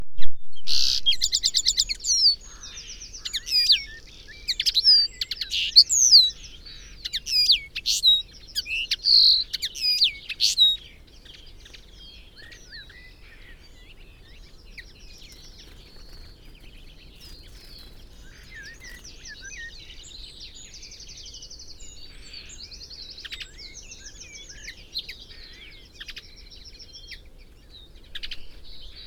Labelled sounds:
Common Linnet (Linaria cannabina)
- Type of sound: song
- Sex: female, male
- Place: Ryedale District (near Helperthorpe), North Yorkshire, England, United Kingdom
- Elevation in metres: 80
- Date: 2012-06-12 04:52
- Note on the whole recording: Linnet song and call ... not filtered ... parabolic ... clang at start